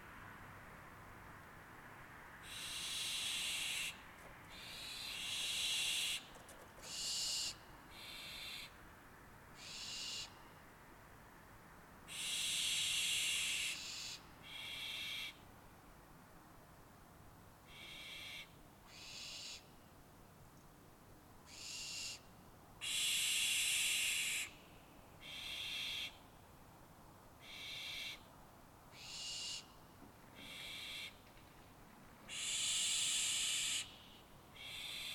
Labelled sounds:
Western Barn Owl (Tyto alba)